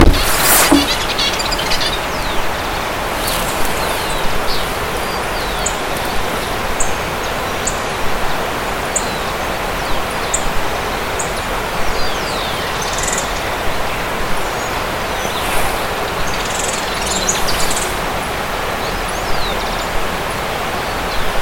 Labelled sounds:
Scarlet-bellied Mountain Tanager (Anisognathus igniventris)
- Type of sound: song
- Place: Reserva Guaquira, Vereda Pueblo Nuevo, Ubaque, Cundinamarca, Colombia
- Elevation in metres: 2800
- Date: 2017-03-19 07:00
- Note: One individual perched in a Weinmannia sp at forest edge. Recording distance was 15 meters. The cut has some amplification